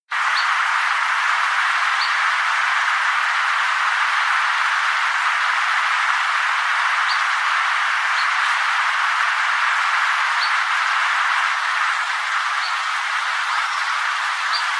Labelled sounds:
Hammond's Flycatcher (Empidonax hammondii)
- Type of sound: call
- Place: North Fork of the White River near Alchesay Hatchery, White Mountain Apache Reservation, Navajo County, Arizona, United States
- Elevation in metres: 1700
- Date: 2015-11-07 12:00
- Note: Late/lingering fall migrant. Foraging and calling along river, riparian habitat consisting predominantly of Arizona alder (Alnus oblongifolia), boxelder (Acer negundo), Arizona walnut (Juglans major), and coyote willow (Salix exigua), with ponderosa pine (Pinus ponderosa), alligator juniper (Juniperus deppeana), Rocky Mountain juniper (J. scopulorum), Arizona white oak (Quercus arizonica), gray oak (Q. grisea), and Gambel oak (Q. gambelii) on the surrounding slopes. Amplification, low and high pass filters used in Audacity